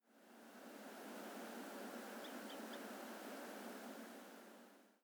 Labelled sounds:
Green Sandpiper (Tringa ochropus)
- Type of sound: flight call, nocturnal flight call
- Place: Tychy Hetmańska (near Tychy), Tychy, śląskie, Poland
- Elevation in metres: 260
- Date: 2021-04-01 00:09
- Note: Nocturnal recording in the city, high pass filter 250 Hz 48 dB, ZOOM H1n